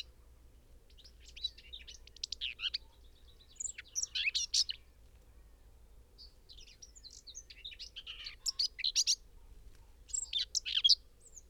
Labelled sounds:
Common Whitethroat (Curruca communis)
- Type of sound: song